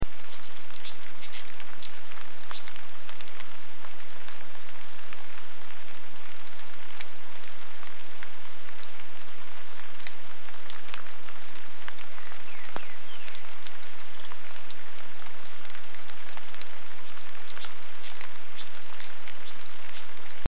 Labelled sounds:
Hyacinth Visorbearer (Augastes scutatus)
- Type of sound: song
- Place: Parque Natural do Caraça, MG, Brazil
- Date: 2007-01-22 15:00